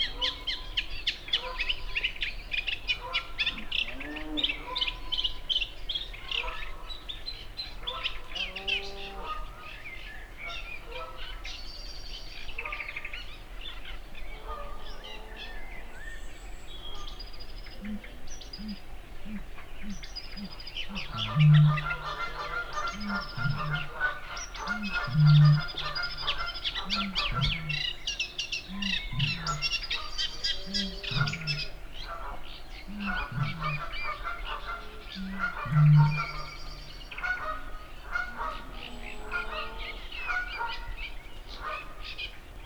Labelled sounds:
Eurasian Bittern (Botaurus stellaris)
- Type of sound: song